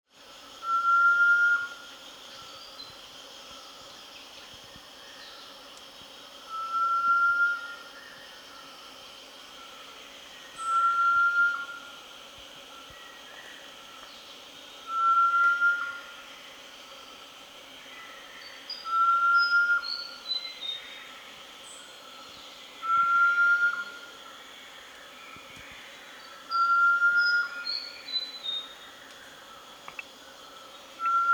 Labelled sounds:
Rufous-throated Partridge (Arborophila rufogularis)
- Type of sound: song
- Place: Baihualing, Gaoligong Shan, Yunnan, China
- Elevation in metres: 2230
- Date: 2008-05-24 10:35
- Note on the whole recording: Song seemed to be coming from forest canopy or mid-levels. Identified by voice; bird not seen